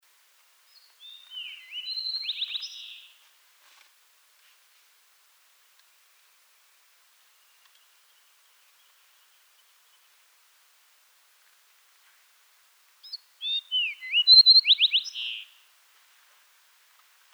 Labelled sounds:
Slate-colored Fox Sparrow (Passerella schistacea)
- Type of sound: song
- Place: Banff National Park, Division No. 15, Alberta, Canada
- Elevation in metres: 2100
- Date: 2014-06-10 16:10
- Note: near Peyto Lake overlook; singing from the top of a tall conifer, but not for long; Individual No 1, 2nd recording of it